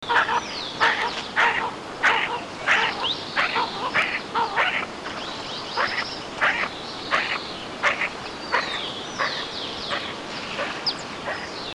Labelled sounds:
Cinnamon Teal (Spatula cyanoptera)
- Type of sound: call
- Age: juvenile
- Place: Huacarpay lake and wetlands - Cusco, Peru
- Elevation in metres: 3080
- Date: 2008-01-17 11:00
- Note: Juvenile calling after adult